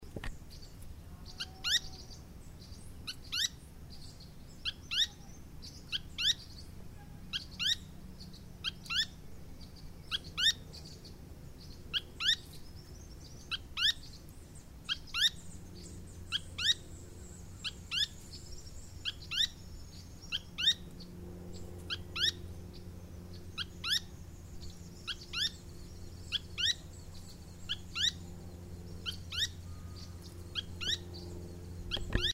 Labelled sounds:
Azara's Spinetail (Synallaxis azarae)
- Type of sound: song
- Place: Copacabana, Antioquia, Colombia
- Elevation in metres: 2000
- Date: 2016-01-28 08:30